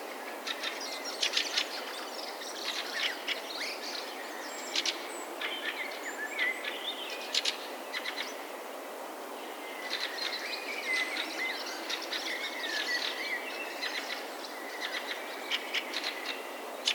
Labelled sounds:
Fieldfare (Turdus pilaris)